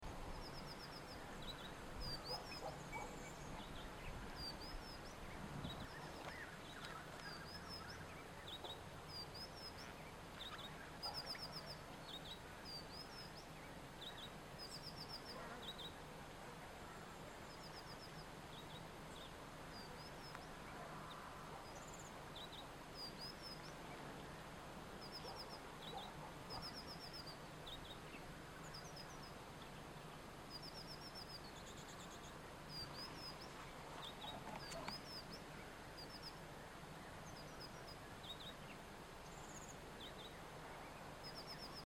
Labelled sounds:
Chestnut-rumped Heathwren (Hylacola pyrrhopygia)
- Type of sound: call
- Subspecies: pyrrhopygia
- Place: Anglesea, Victoria, Australia
- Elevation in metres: 40
- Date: 2015-10-24 16:30
- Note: This call was recorded in the same location and time on Anglesea Heath as I recorded Chestnut-rumped Heathwren. I don't recognise the call but thought it could also be Chestnut-rumped Heathwren